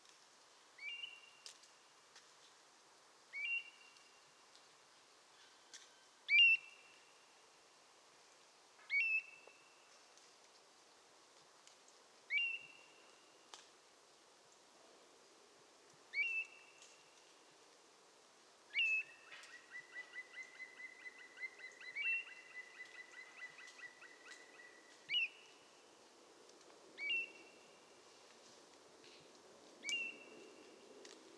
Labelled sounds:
European Golden Plover (Pluvialis apricaria)
- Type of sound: call, flight call
- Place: Arbonne-la-Forêt, Seine-et-Marne, Île-de-France, France
- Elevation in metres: 80
- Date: 2021-01-31 08:00